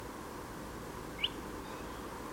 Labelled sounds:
Spotted Crake (Porzana porzana)
- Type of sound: nocturnal flight call
- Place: Pinneberg (near Elmshorn), Schleswig-Holstein, Germany
- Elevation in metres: 10
- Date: 2019-09-08 02:43